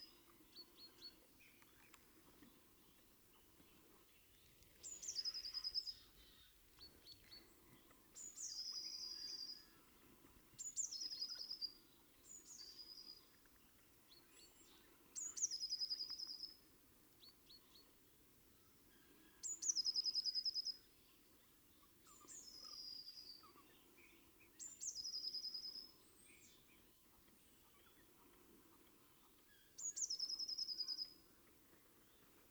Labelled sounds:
Eurasian Blue Tit (Cyanistes caeruleus)
- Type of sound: song